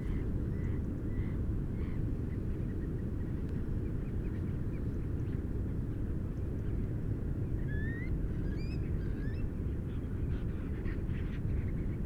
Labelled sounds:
Eurasian Curlew (Numenius arquata)